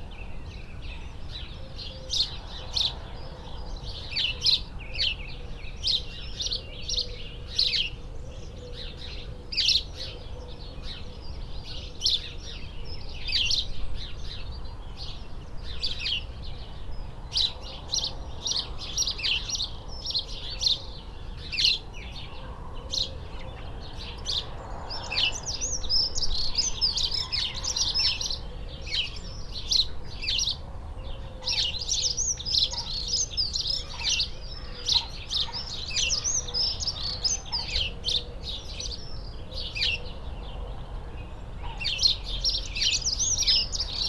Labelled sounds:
House Sparrow (Passer domesticus)
- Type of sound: call